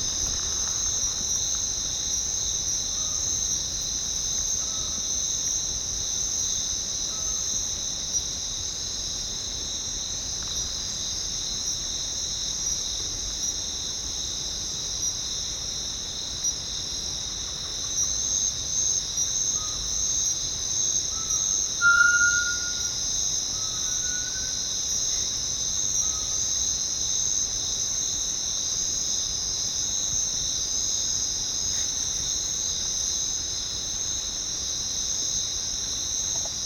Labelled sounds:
Thicket Tinamou (Crypturellus cinnamomeus)
- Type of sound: song